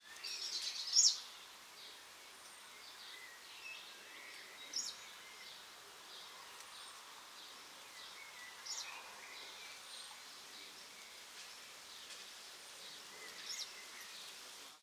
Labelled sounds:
Greenish Warbler (Phylloscopus trochiloides)
- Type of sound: call
- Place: Waldeck-Frankenberg (near Korbach), Kassel, Hessen, Germany
- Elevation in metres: 380
- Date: 2019-06-05 19:30